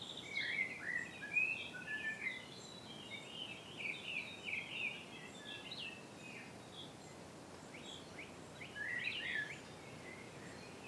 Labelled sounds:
Common Chaffinch (Fringilla coelebs)
- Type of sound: call